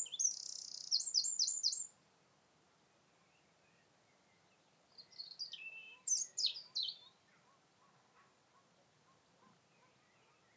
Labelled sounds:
Eurasian Wren (Troglodytes troglodytes)
- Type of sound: song